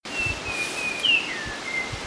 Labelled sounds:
Orange Ground Thrush (Geokichla gurneyi)
- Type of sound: song
- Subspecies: gurneyi
- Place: Amahlathi Local Municipality (near Stutterheim), Amatole, Eastern Cape, South Africa
- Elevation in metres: 950
- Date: 2015-06-28 10:00